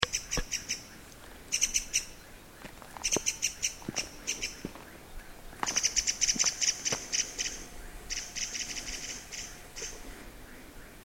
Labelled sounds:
White-collared Blackbird (Turdus albocinctus)
- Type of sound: call
- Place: Cheer Pheasant overlook above Pangot, India
- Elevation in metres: 2300
- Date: 2011-01-31